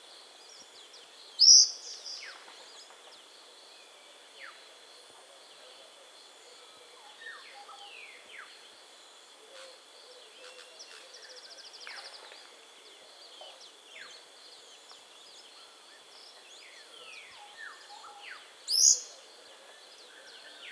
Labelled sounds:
Greenish Elaenia (Myiopagis viridicata)